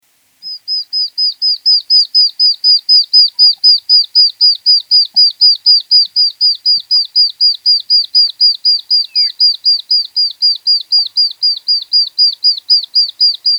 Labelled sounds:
Rufous-eared Warbler (Malcorus pectoralis)
- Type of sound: song
- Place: Pofadder, Northern Cape, South Africa
- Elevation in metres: 1000
- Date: 2017-09-15